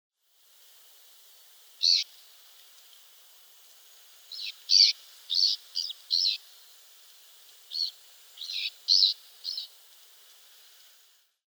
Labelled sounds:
Black Tern (Chlidonias niger)
- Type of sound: flight call
- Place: Black Point Wildlife Drive, Merritt Island NWR, Florida, United States
- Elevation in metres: 0
- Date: 2012-06-09 09:36